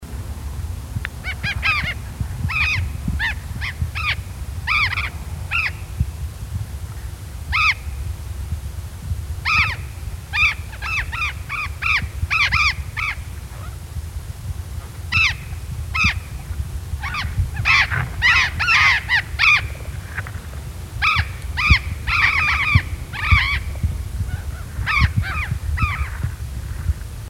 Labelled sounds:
Burrowing Parrot (Cyanoliseus patagonus)
- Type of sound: flight calls of group of 10
- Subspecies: andinus
- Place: Tucumán: Quilmes road, Argentina
- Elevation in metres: 1770
- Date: 2007-04-25 10:55